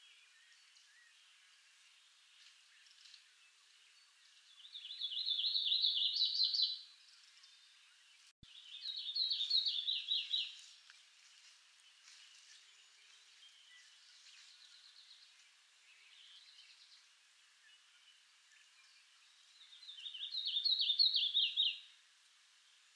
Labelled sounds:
Painted Whitestart (Myioborus pictus)
- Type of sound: song